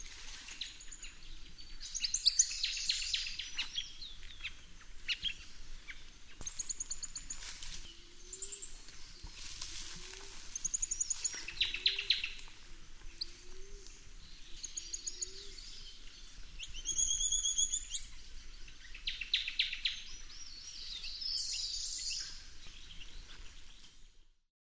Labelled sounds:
Schlegel's Asity (Philepitta schlegeli)
- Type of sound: call
- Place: Ankarafantsika NP, Mahajanga, Madagascar
- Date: 2012-10-11 07:00